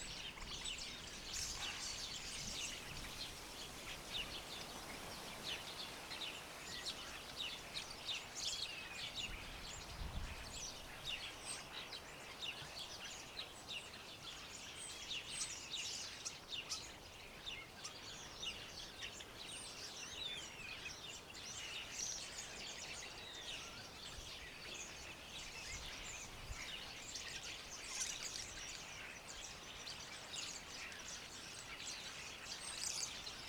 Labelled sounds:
Common Starling (Sturnus vulgaris)
- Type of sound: call